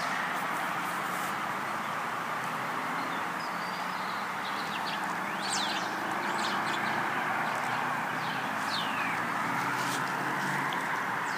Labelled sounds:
Song Sparrow (Melospiza melodia)